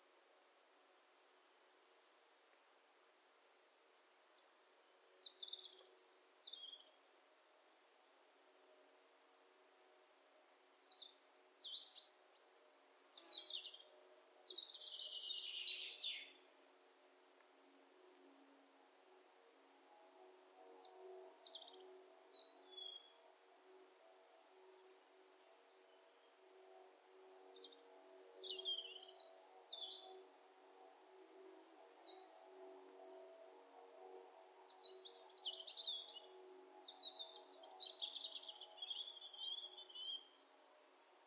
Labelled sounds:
Eurasian Treecreeper (Certhia familiaris)
- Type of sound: song
- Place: Frödischtal, Vorarlberg, Austria
- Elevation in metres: 1500
- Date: 2014-05-20
- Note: subalpine spruce forest, obviously two birds with different songs